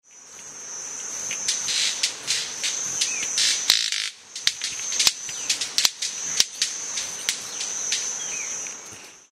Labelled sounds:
Golden-collared Manakin (Manacus vitellinus)
- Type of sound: song
- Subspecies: viridiventris
- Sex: male
- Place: Sendero Ecológico Guásimo, La Virginia, Risaralda, Colombia
- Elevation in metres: 1000
- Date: 2018-07-14 07:30
- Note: Same bird as XC433168